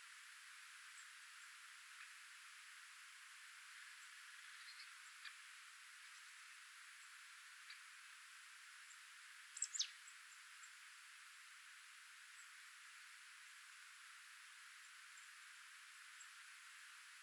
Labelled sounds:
Marsh Tit (Poecile palustris)
- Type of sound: alarm call